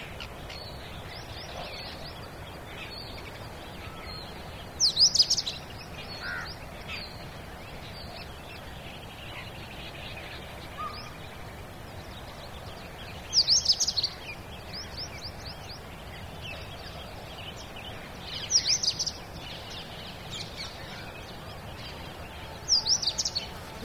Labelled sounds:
Indian Robin (Copsychus fulicatus)
- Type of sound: song